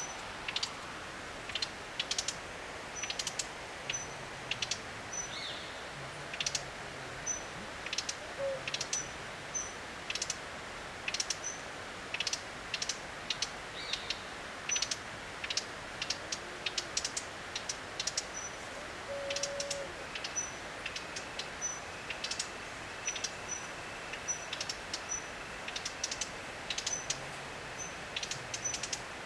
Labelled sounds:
Grey-breasted Wood Wren (Henicorhina leucophrys)
- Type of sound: call